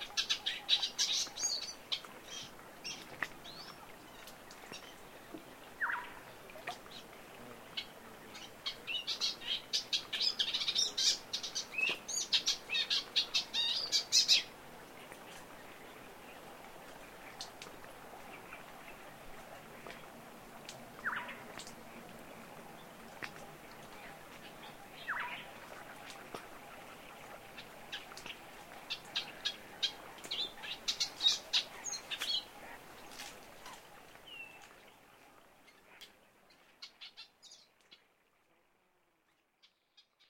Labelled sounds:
Eurasian Reed Warbler (Acrocephalus scirpaceus)
- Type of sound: song